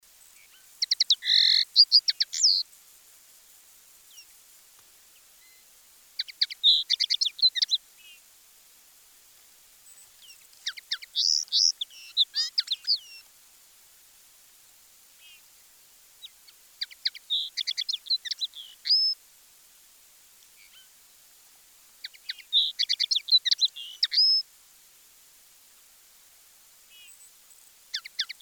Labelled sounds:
Common Linnet (Linaria cannabina)
- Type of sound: song
- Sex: male
- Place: Dingli (Buskett limits), Malta
- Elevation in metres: 5
- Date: 2015-08-20 08:30
- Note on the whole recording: Adult male singing on top of a tree in Buskett , a small forest in Malta (sound filtered because it was a bit windy )